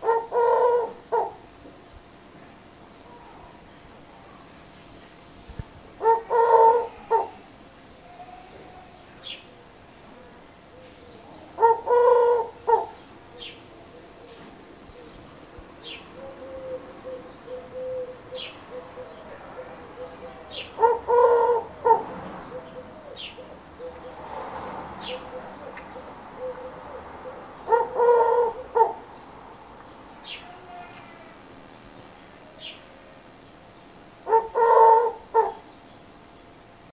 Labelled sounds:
Eurasian Collared Dove (Streptopelia decaocto)
- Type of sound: song